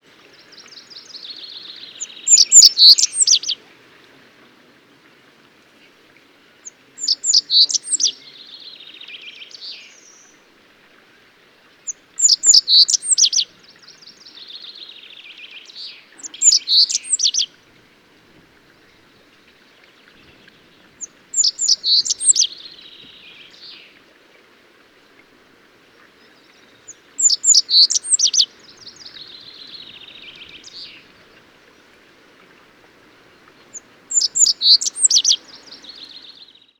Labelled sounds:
Rock Bunting (Emberiza cia)
- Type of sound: song
- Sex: male
- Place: PN de Monfrague, Extremadura, Spain
- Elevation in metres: 280
- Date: 2013-04-02 14:57